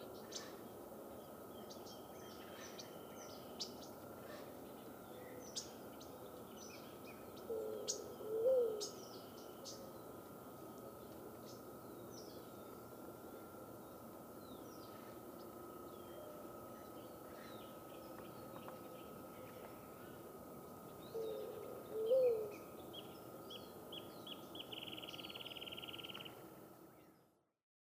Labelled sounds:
Mourning Dove (Zenaida macroura)
- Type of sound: song